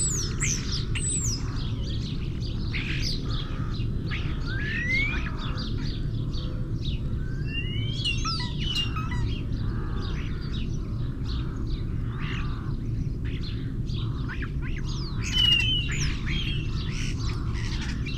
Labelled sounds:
Common Starling (Sturnus vulgaris)